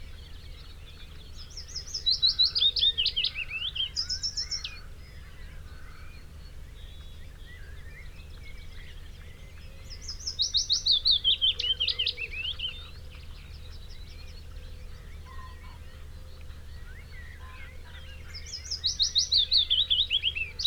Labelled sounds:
Willow Warbler (Phylloscopus trochilus)
- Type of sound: song